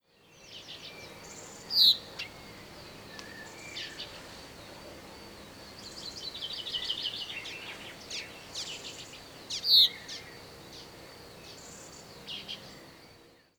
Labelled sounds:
Common Chaffinch (Fringilla coelebs)
- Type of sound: call
- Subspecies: moreletti
- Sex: male
- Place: Furnas, São Miguel, Açores, Portugal
- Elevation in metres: 260
- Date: 2015-07-03 19:30